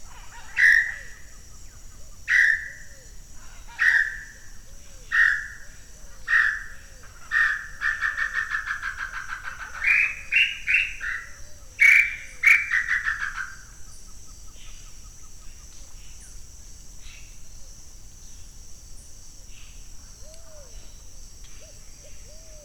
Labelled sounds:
Tataupa Tinamou (Crypturellus tataupa)
- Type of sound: song